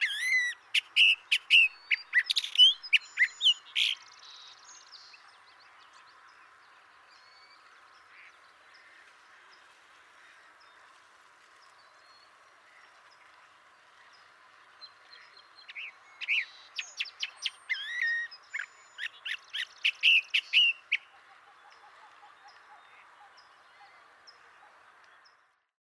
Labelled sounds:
California Thrasher (Toxostoma redivivum)
- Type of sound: song